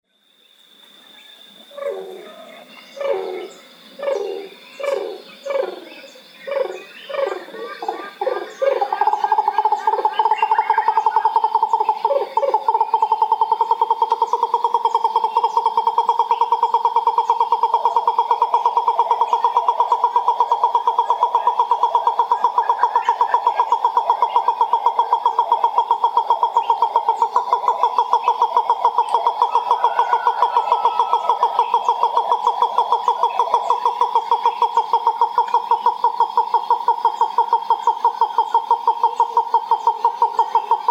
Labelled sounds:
Great Blue Turaco (Corythaeola cristata)
- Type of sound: call, song
- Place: Bigodi Swamp, southeast of Kibale NP, Bunyoro, Uganda
- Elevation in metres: 1200
- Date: 2015-03-06 05:58
- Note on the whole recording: Three individuals vocalizing. Habitat: garden, swamp, secondary evergreen forest, field